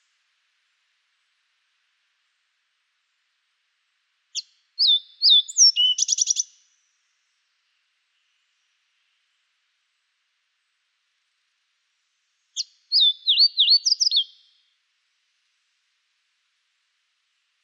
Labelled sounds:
Sooty Fox Sparrow (Passerella unalaschcensis)